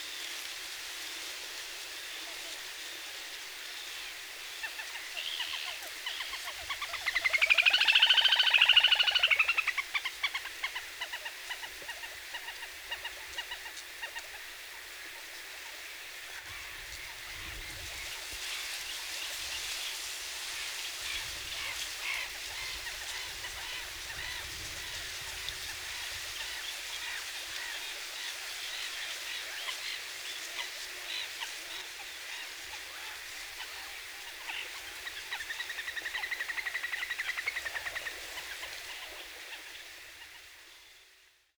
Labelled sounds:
Little Grebe (Tachybaptus ruficollis)
- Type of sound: song